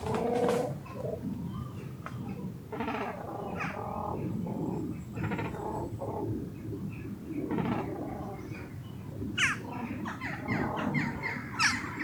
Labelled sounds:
Great Cormorant (Phalacrocorax carbo)